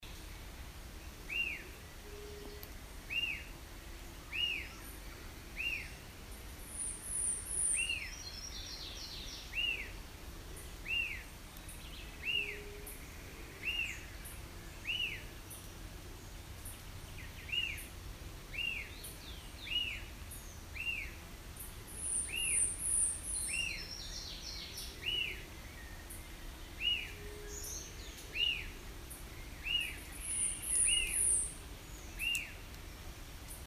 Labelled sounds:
Chilean Elaenia (Elaenia chilensis)
- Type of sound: call
- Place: RPPN Brejo, Saloá, Pernambuco, Brazil
- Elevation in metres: 900
- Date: 2022-04-16 06:33
- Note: The recording was amplified in 12dB and then compressed from a native .wav format. The bird was recorded approximately 15 m high on a forest edge